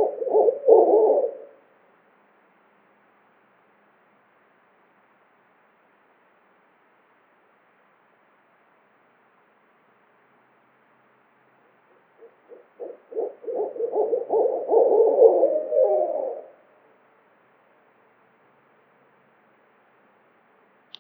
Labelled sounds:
Barred Owl (Strix varia)
- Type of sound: song